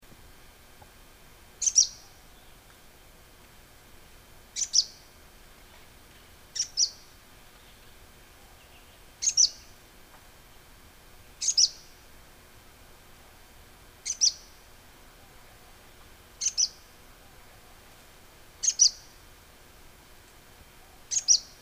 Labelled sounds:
Grey-breasted Prinia (Prinia hodgsonii)
- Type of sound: call
- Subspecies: erro
- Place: Sorng Rokavorn Community Forest, Oddar Meanchey Province, Cambodia
- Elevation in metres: 60
- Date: 2010-11-23 10:08
- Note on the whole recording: Birds not specifically identified in the field but most likely this species (alternative is P. rufescens) although not typical calls